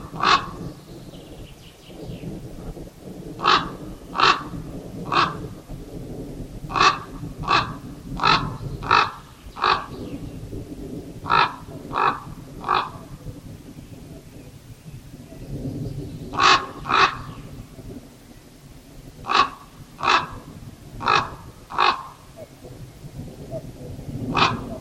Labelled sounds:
Northern Raven (Corvus corax)
- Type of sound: call